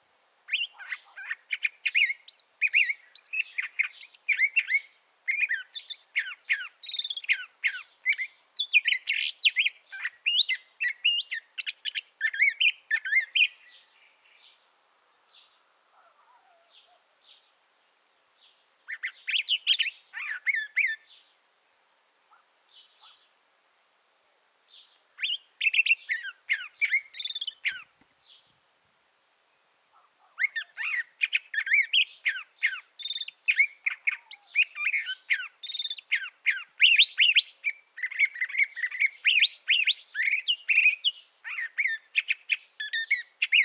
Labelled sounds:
Curve-billed Thrasher (Toxostoma curvirostre)
- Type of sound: song